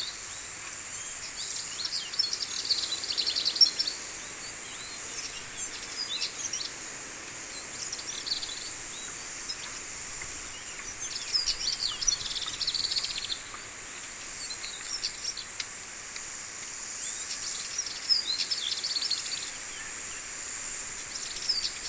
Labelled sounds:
Marmora's Warbler (Curruca sarda)
- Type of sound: song